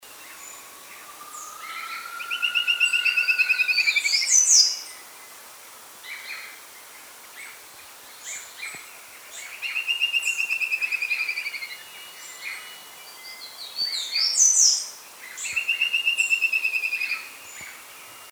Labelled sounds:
Rufous-backed Antvireo (Dysithamnus xanthopterus)
- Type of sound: song
- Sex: male
- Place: Itatiaia National Park. Agulhas Negras road, Brazil
- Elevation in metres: 1745
- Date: 1997-09-19 06:54